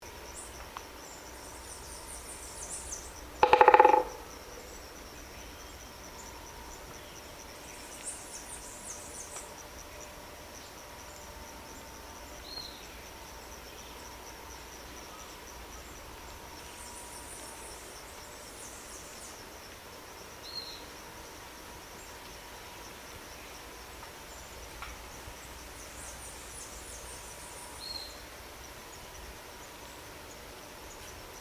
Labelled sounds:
Guayaquil Woodpecker (Campephilus gayaquilensis)
- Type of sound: drumming
- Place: Colibri Trail, Rio Ayampe Reserve, Manabí Province, Ecuador
- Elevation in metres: 30
- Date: 2017-12-21 16:00
- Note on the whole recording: Drumming from bamboo stand in tropical dry forest about 40ft away. Didn't see bird actually drumming but saw a 2 Guayaquil woodpeckers in the area shortly after drumming stopped